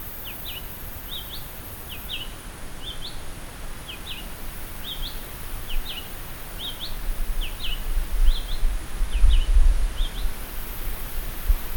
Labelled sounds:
Crimson-backed Tanager (Ramphocelus dimidiatus)
- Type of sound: song
- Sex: male
- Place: Sansón Abajo, Darién, Panama
- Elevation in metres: 40
- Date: 2018-01-31 14:44